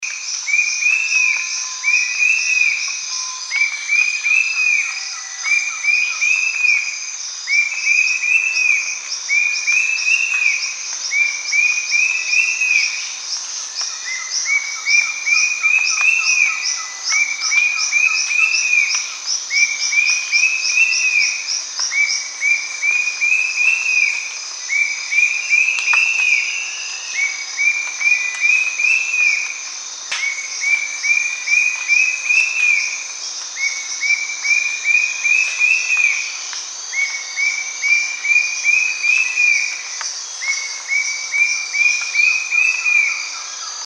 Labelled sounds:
Citron-bellied Attila (Attila citriniventris)
- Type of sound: song
- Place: Shiripuno Amazon Lodge, Huaorani reserve, border of Orellana and Pastaza, Ecuador
- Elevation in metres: 220
- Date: 2007-05-08 06:26